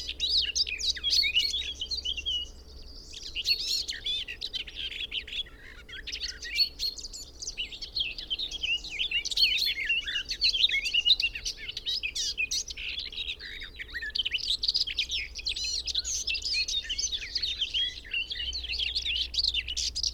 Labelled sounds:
Garden Warbler (Sylvia borin)
- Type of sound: song